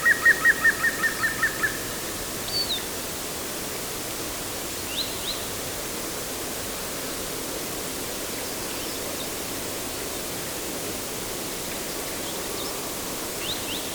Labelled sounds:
European Green Woodpecker (Picus viridis)
- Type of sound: song